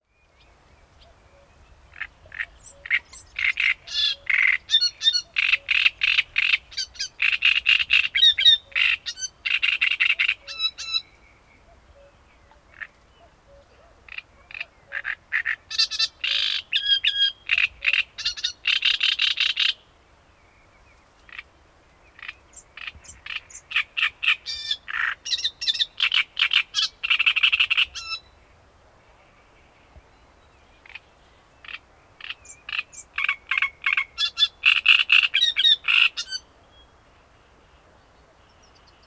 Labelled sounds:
Great Reed Warbler (Acrocephalus arundinaceus)
- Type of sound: song
- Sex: male
- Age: adult
- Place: Mantova, Provincia di Mantova, Lombardia, Italy
- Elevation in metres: 20
- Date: 2020-05-07 19:00